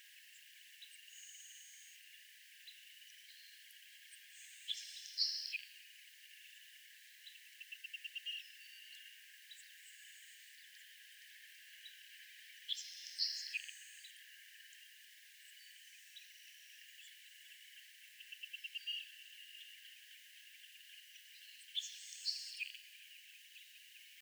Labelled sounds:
Nelson's Sparrow (Ammospiza nelsoni)
- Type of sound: song